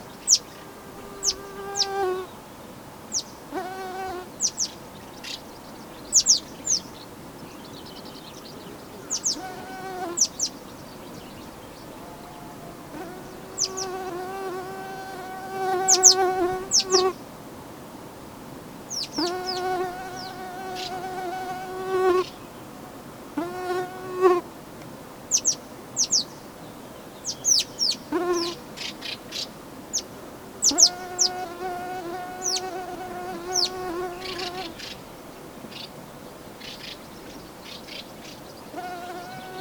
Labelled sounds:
Siberian House Martin (Delichon lagopodum)
- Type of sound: alarm call